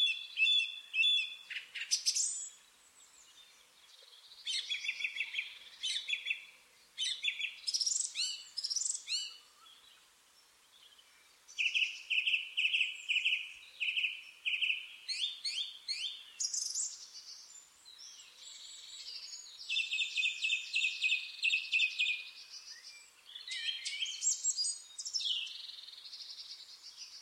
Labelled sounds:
Song Thrush (Turdus philomelos)
- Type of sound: song